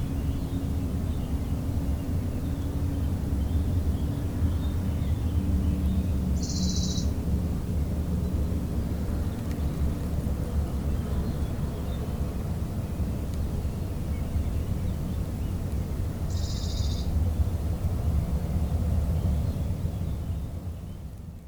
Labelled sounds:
Western Bonelli's Warbler (Phylloscopus bonelli)
- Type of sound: song